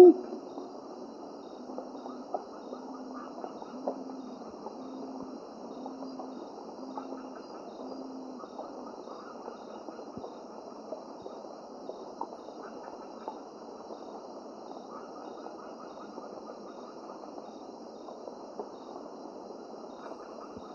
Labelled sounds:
Papuan Frogmouth (Podargus papuensis)
- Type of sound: song